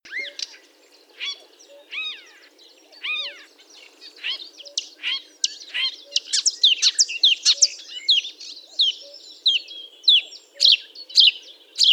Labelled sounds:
Marsh Warbler (Acrocephalus palustris)
- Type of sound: song
- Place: cambridgeshire, United Kingdom
- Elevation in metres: 1
- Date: 2016-06-06 06:00